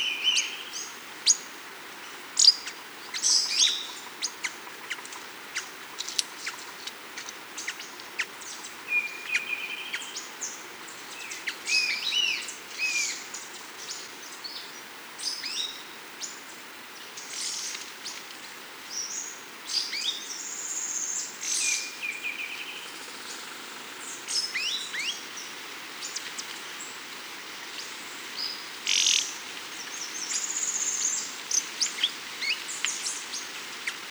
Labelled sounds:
Yellow-green Grosbeak (Caryothraustes canadensis)